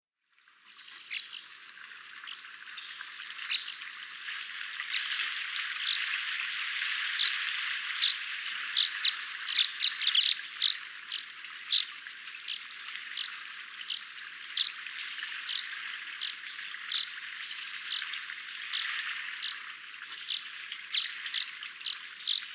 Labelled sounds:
Mangrove Swallow (Tachycineta albilinea)
- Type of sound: call
- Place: Tarcoles mangroves, Puntarenas, Costa Rica
- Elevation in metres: 0
- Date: 2010-03-23 16:45
- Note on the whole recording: (Background: Summer Tanager)